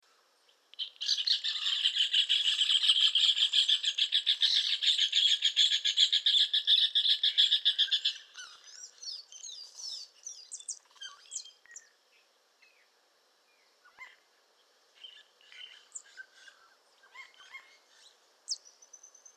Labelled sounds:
Rufous Hornero (Furnarius rufus)
- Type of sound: call, duet, song
- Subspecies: commersoni
- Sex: female, male
- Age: adult
- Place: Barba Azul Nature Reserve, Beni, Bolivia
- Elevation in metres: 150
- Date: 2021-11-14 12:22
- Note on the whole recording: multi-bird outbursts every minute or so, more in the background; 8-12 m up in a tamarind tree; interval shortened at 3:27